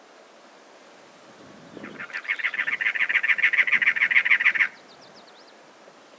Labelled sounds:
Cactus Wren (Campylorhynchus brunneicapillus)
- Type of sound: call
- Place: Buenos Aires NWR HQ, Pima County, Arizona, United States
- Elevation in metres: 1100
- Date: 2015-05-29 17:05
- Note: High pass filter ran and amplified. Calling from up in a pine tree